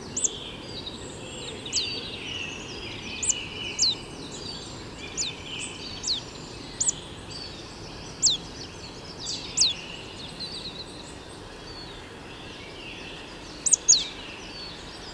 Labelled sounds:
Marsh Tit (Poecile palustris)
- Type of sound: call